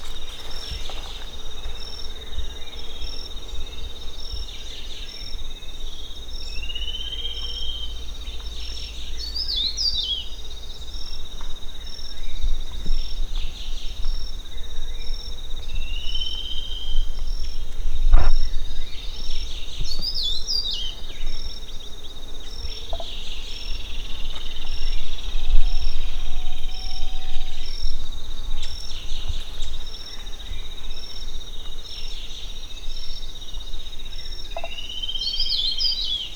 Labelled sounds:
Grey-throated Chat (Granatellus sallaei)
- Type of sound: call, song
- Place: San Antonio, Cayo District, Belize
- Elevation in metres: 400
- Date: 2023-04-25 06:36